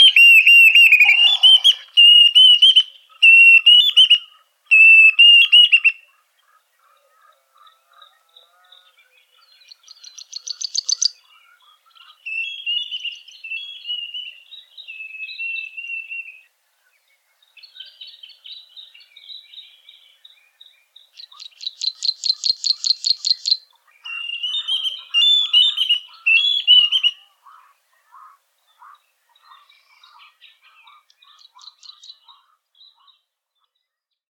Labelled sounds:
Diederik Cuckoo (Chrysococcyx caprius)
- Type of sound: call
- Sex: male
- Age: adult
- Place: City of Matlosana (near Klerksdorp), Southern DC, North West, South Africa
- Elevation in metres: 1400
- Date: 2021-11-13 05:30
- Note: Bird calling along well wooded rocky hillside. Some recorder noise nose reduced